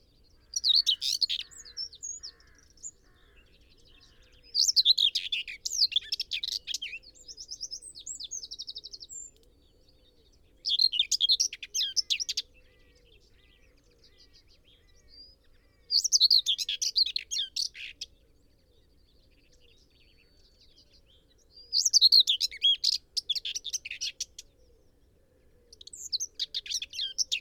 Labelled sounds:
Common Whitethroat (Curruca communis)
- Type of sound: song